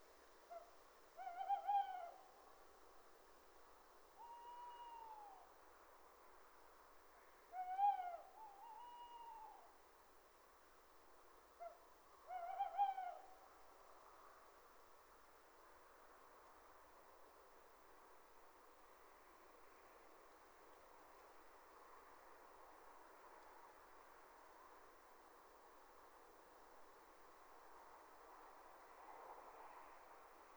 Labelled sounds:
Tawny Owl (Strix aluco)